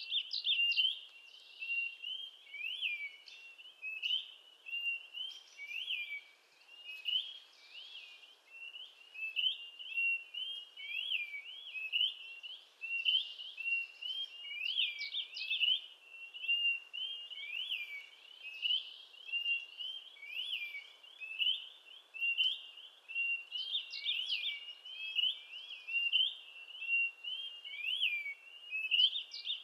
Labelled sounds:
Greater Pewee (Contopus pertinax)
- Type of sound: dawn song